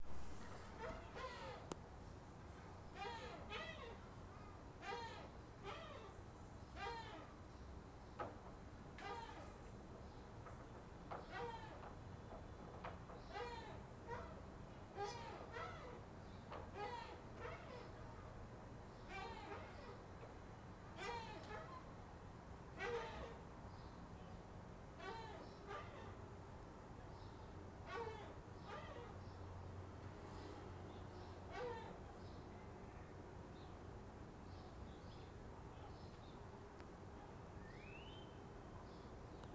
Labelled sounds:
Yellow-legged Gull (Larus michahellis)
- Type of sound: call
- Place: Livorno, Provincia di Livorno, Toscana, Italy
- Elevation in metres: 10
- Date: 2021-02-24 07:30